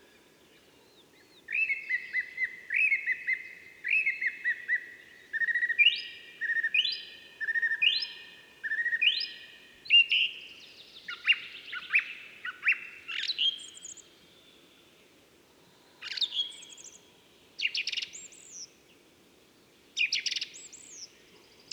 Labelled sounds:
Song Thrush (Turdus philomelos)
- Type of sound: song
- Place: Kurmenes pagasts, Latvia
- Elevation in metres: 50
- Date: 2006-04-12 10:16